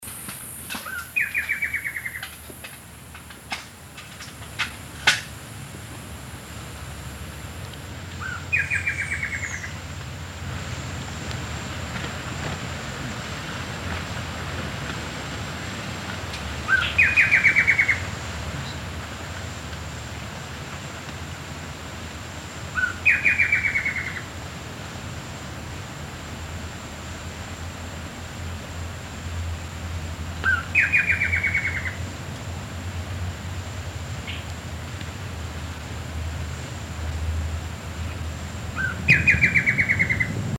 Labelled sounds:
Blackish Antbird (Cercomacroides nigrescens)
- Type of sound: song
- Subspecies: aequatorialis
- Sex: male
- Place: Napo: km 8 Narupa-Loreto road, Ecuador
- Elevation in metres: 1250
- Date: 1996-08-27 07:00
- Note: Collected with its mate in humid second growth. Specimen in MECN, Quito (cat. no. 7016). Original tape CXXXVIIA 157-165